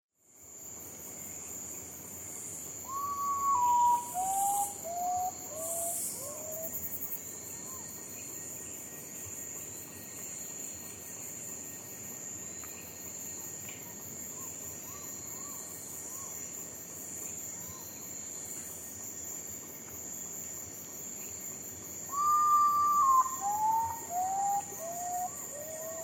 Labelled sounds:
Common Potoo (Nyctibius griseus)
- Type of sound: drumming, song
- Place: Ubatuba, SP. Folha Seca, Brazil
- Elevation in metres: 10
- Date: 2010-12-29 19:00